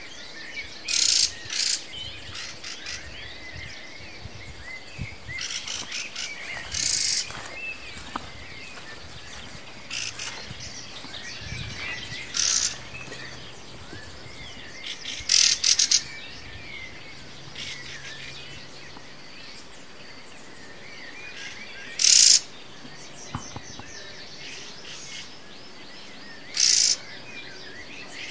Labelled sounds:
Mistle Thrush (Turdus viscivorus)
- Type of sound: call
- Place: Kuchak, Armenia
- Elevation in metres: 1900
- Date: 2014-05-23 17:00